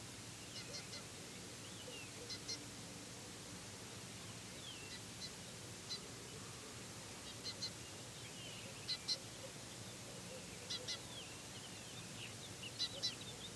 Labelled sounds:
Trumpeter Finch (Bucanetes githagineus)
- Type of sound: flight call, nocturnal flight call
- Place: Province de Boulemane, Fès-Meknès, Morocco
- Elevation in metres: 950
- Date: 2020-05-23 04:20